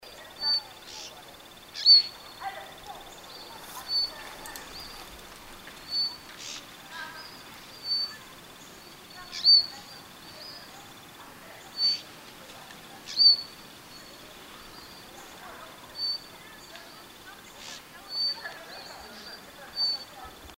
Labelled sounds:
Grey Bush Chat (Saxicola ferreus)
- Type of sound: call
- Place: Tashigang, Trashigang, Bhutan
- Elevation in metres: 800
- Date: 2012-11-19 17:00
- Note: One of three birds calling at the edge of an agricultural field